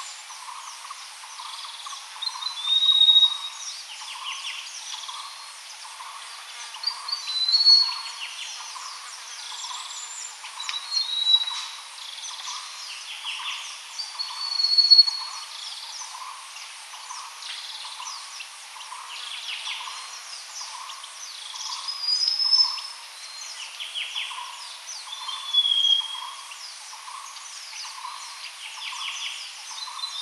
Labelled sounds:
Mountain Tailorbird (Phyllergates cucullatus)
- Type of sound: song